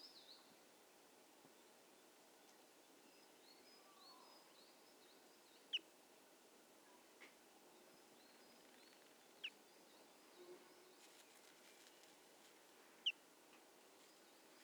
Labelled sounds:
Common Chaffinch (Fringilla coelebs)